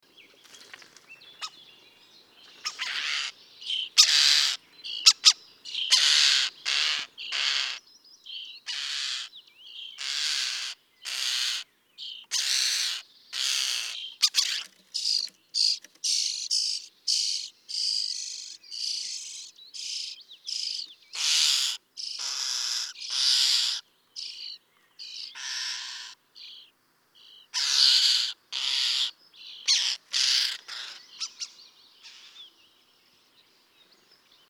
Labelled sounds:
Common Starling (Sturnus vulgaris)
- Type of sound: alarm call
- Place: Källedalen, Fröstorp, Tibro, Västergötland, Sweden
- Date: 2010-05-24 18:56
- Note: Alarm call and nestlings in nestbox